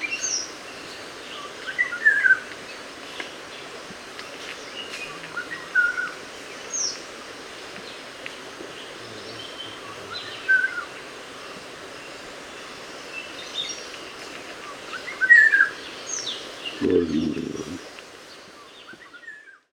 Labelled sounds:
Indian Golden Oriole (Oriolus kundoo)
- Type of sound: alarm call